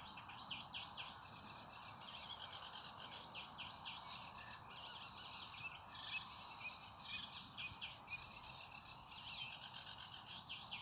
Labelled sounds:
Eurasian Reed Warbler (Acrocephalus scirpaceus)
- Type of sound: song